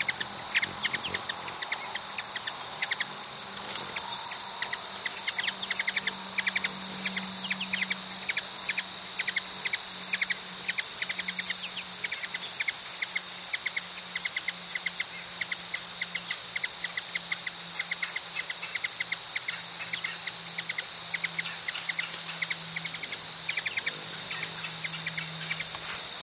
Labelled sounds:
Ruby-throated Hummingbird (Archilochus colubris)
- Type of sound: call